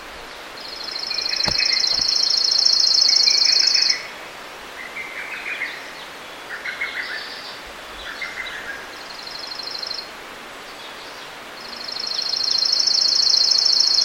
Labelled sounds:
Emei Leaf Warbler (Phylloscopus emeiensis)
- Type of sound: song
- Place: Longcanggou, Yingjing, Sichuan, China
- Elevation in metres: 1800
- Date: 2015-06-09 13:00